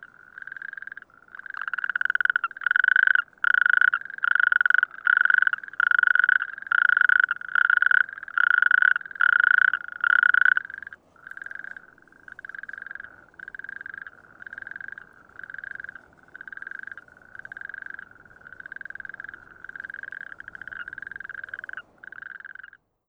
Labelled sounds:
Natterjack Toad (Epidalea calamita)
- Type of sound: territorial call